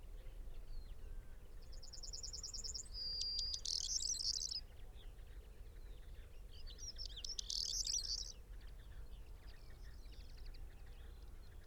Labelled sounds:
Corn Bunting (Emberiza calandra)
- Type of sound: song